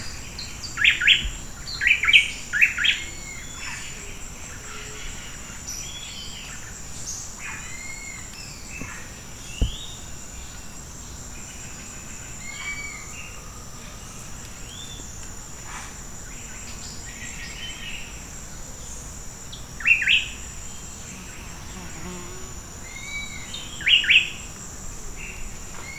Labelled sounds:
Buff-breasted Wren (Cantorchilus leucotis)
- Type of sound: song
- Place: Isla Portenta, Rio Beni, Beni, BO, Bolivia
- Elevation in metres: 150
- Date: 2005-10-23 07:00
- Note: track T246. Habitat: Island. Weather: Hot, humid, sunny. Perch height: ?m. Distance to observer: 20m. Id-ed by: Voice. Sex of main vocalizer: ?. Number vocalizing: 1